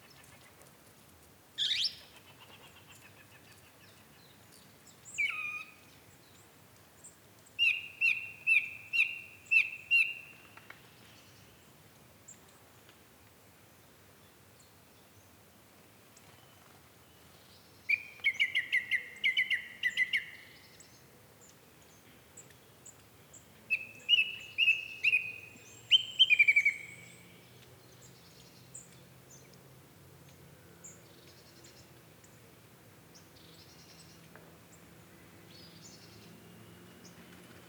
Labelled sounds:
Song Thrush (Turdus philomelos)
- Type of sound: song